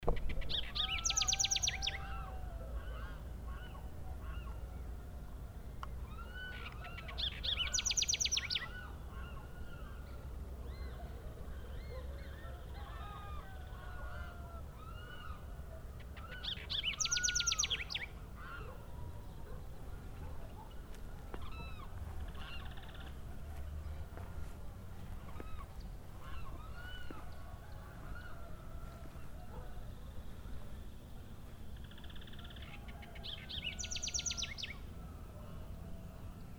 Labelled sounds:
House Wren (Troglodytes aedon)
- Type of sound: song
- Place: Laguna Garcia (Reserva Biosfera Laguna de Oca), ciudad de Formosa, Formosa, Argentina
- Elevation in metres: 40
- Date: 2011-08-06 07:00